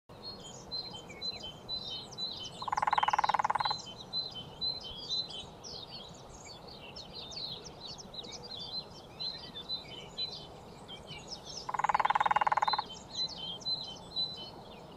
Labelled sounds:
Lesser Spotted Woodpecker (Dryobates minor)
- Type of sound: drumming
- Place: Brandenburg (near Königs Wusterhausen), Brandenburg, Germany
- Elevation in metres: 40
- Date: 2017-03-31 06:50